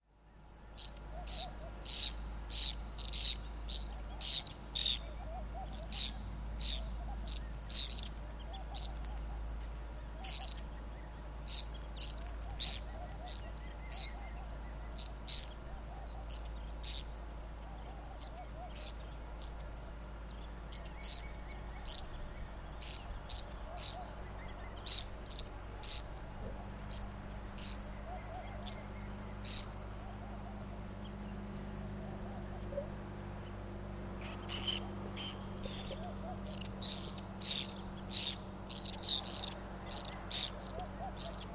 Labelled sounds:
Whiskered Tern (Chlidonias hybrida)
- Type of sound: call, flight call
- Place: Hilf - water treatment plant, Oman
- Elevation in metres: 10
- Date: 2016-09-15 07:30